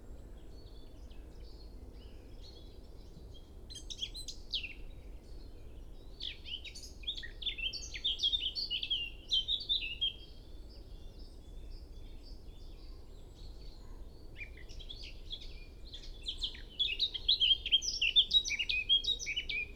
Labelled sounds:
Eurasian Blackcap (Sylvia atricapilla)
- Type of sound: song